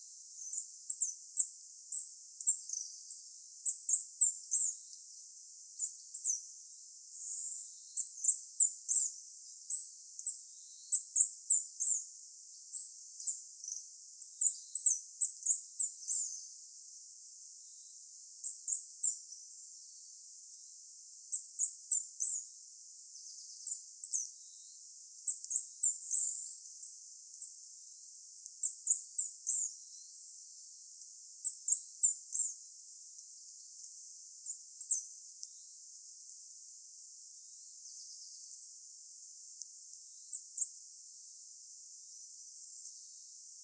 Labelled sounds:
Green-striped Brushfinch (Arremon virenticeps)
- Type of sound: song
- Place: Parque las maravillas, Ciudad de México, Mexico
- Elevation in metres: 3000
- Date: 2020-10-17 07:00